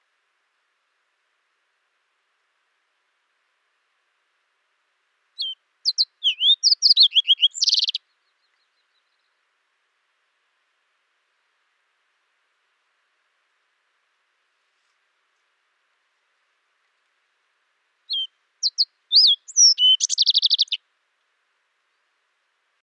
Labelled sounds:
Slate-colored Fox Sparrow (Passerella schistacea)
- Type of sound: song